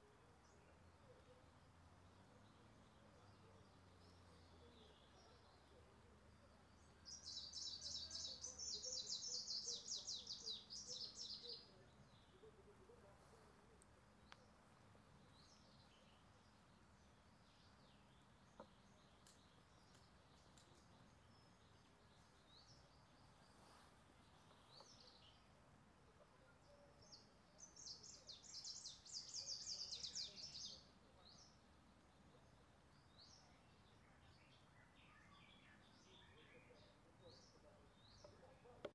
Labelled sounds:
Greenish Warbler (Phylloscopus trochiloides)
- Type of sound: song